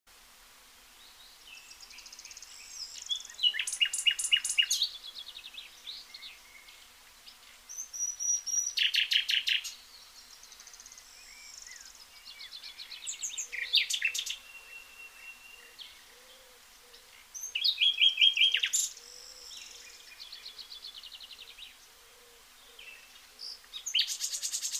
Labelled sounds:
Common Nightingale (Luscinia megarhynchos)
- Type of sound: flight call
- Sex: male
- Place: cerca del pantano de la minilla, sevilla, andalucía, Spain
- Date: 2016-06-02
- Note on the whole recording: El ecosistema consiste en una extensión de bosque mediterráneo con matorral